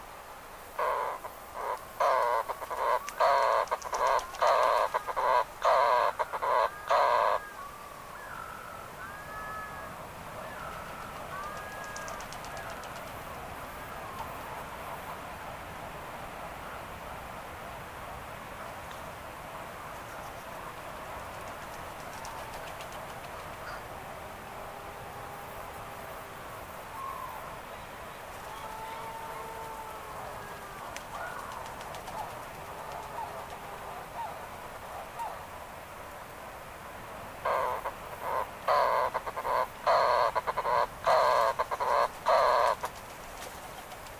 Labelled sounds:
Broad-billed Prion (Pachyptila vittata)
- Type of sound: call
- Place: Mangere Island, Chatham Islands, New Zealand
- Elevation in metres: 50
- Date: 2015-04-24 23:30